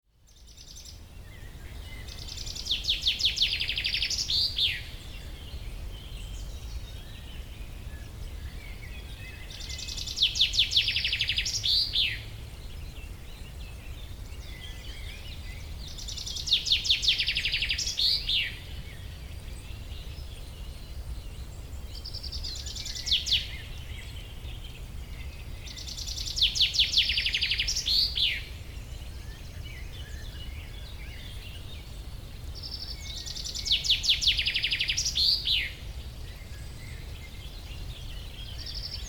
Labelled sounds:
Common Chaffinch (Fringilla coelebs)
- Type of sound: song
- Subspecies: coelebs
- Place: Marais de Lavours, Ain, France
- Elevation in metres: 240
- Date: 2012-05-23 10:00